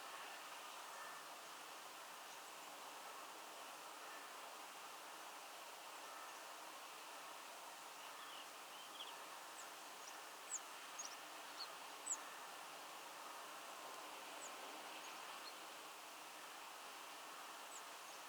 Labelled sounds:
Rock Bunting (Emberiza cia)